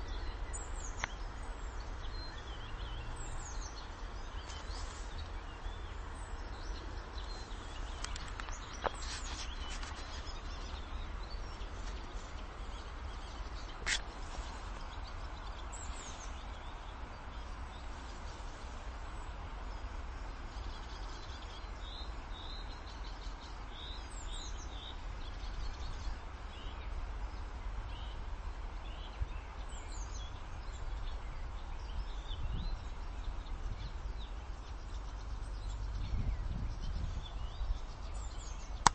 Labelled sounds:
Icterine Warbler (Hippolais icterina)
- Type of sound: song